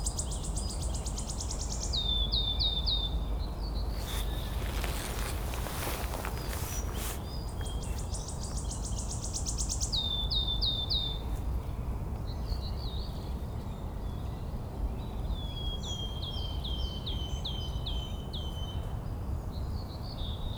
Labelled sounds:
Wood Warbler (Phylloscopus sibilatrix)
- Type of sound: song